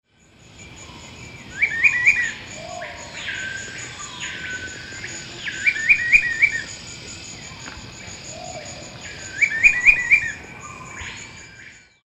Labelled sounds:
Bright-rumped Attila (Attila spadiceus)
- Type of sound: call
- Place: ZF3 road, 80km north of Manaus, Brazil
- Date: 2005-08-17 07:00